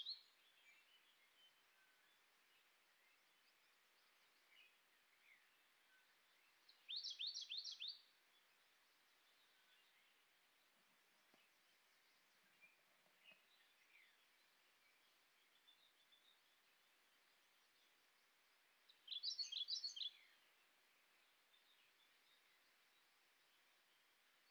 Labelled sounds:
Alström's Warbler (Phylloscopus soror)
- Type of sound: song